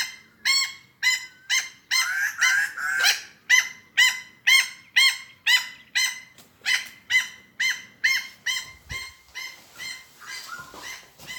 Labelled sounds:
Noisy Friarbird (Philemon corniculatus)
- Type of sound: alarm call